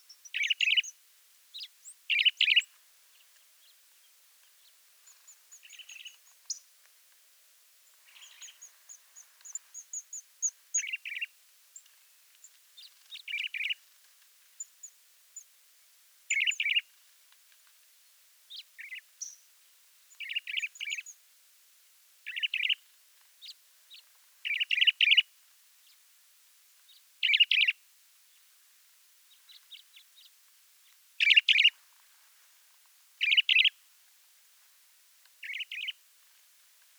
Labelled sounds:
Crissal Thrasher (Toxostoma crissale)
- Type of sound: call